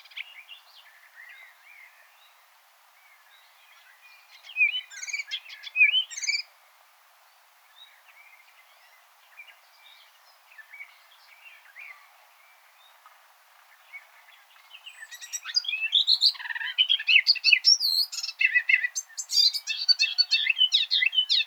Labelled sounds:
Icterine Warbler (Hippolais icterina)
- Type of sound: song